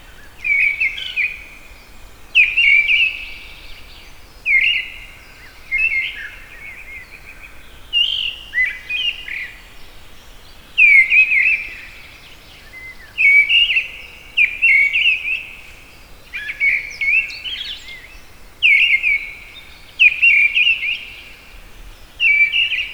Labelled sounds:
Mistle Thrush (Turdus viscivorus)
- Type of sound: song